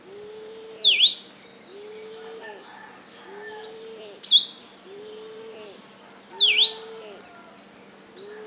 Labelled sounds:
Thick-billed Euphonia (Euphonia laniirostris)
- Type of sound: call
- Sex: female
- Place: Mana Dulce, Cundinamarca, Colombia
- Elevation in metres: 380
- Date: 2020-04-14 09:30